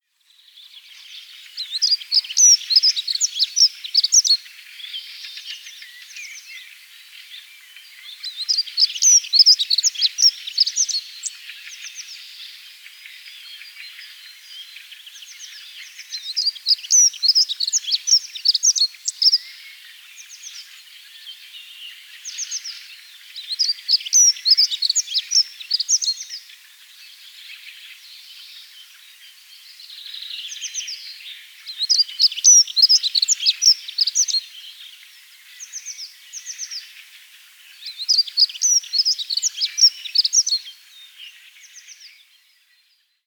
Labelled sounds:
Dunnock (Prunella modularis)
- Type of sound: song
- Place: Levanger, Nord-Trøndelag, Norway
- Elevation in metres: 60
- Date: 2015-04-25 08:30